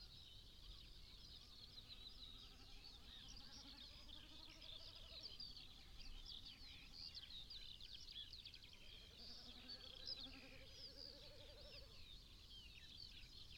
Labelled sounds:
Common Snipe (Gallinago gallinago)